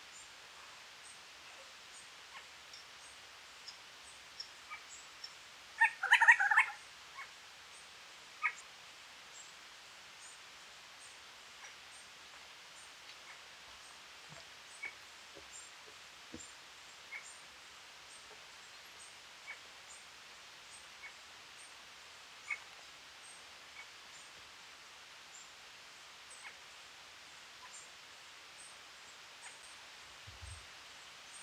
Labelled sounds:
Resplendent Quetzal (Pharomachrus mocinno)